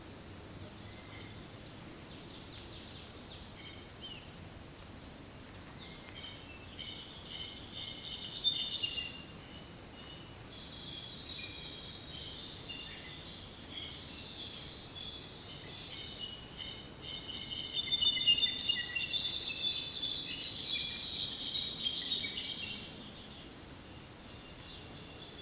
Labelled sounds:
Brown-backed Solitaire (Myadestes occidentalis)
- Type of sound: song
- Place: Finca El Pilar, San Cristobal El Bajo, Sacatepequez, Guatemala
- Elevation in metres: 1700
- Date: 2016-12-04 14:00